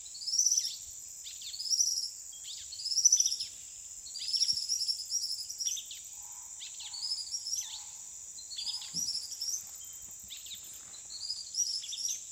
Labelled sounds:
Tropical Kingbird (Tyrannus melancholicus)
- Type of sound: song
- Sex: male
- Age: adult
- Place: Roura, Arrondissement of Cayenne, French Guiana
- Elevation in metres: 320
- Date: 2022-11-09